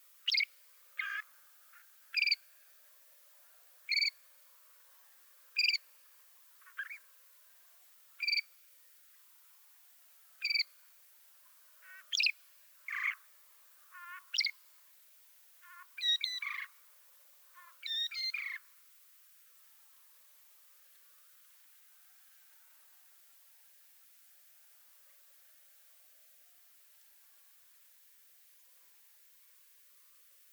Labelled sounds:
Loggerhead Shrike (Lanius ludovicianus)
- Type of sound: song